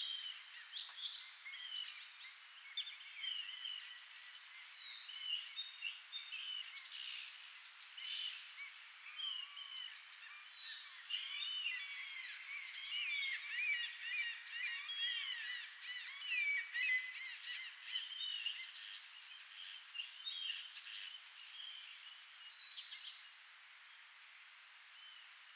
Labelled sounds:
Blyth's Reed Warbler (Acrocephalus dumetorum)
- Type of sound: song